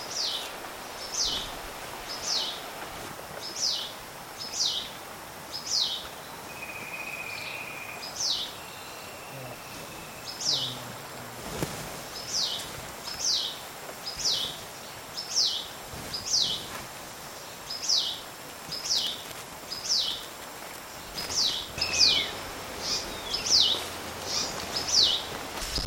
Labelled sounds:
Tanimbar Monarch (Carterornis castus)